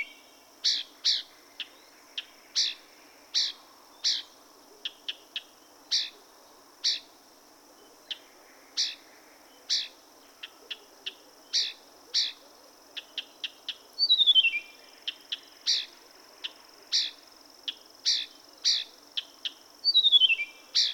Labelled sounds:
Blyth's Reed Warbler (Acrocephalus dumetorum)